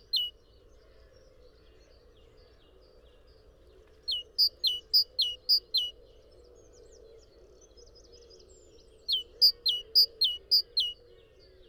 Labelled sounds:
Great Tit (Parus major)
- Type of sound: song